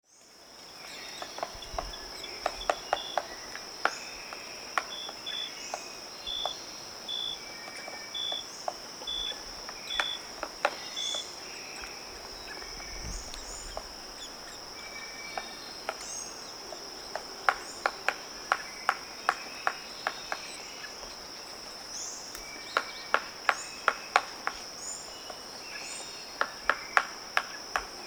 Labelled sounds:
Hairy Woodpecker (Leuconotopicus villosus)
- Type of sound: feeding knocks
- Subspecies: sanctorum
- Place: Cusuco National Park, Honduras
- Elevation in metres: 1396
- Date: 2015-07-20 16:00
- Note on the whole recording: Knocking during feeding of a pair of birds. Birds as XC298170